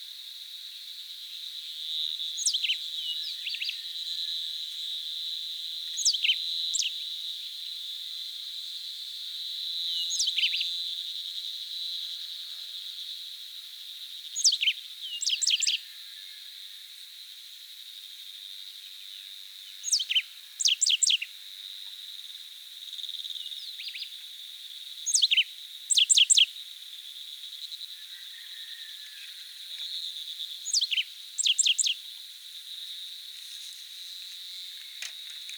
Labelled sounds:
Rusty Sparrow (Aimophila rufescens)
- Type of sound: song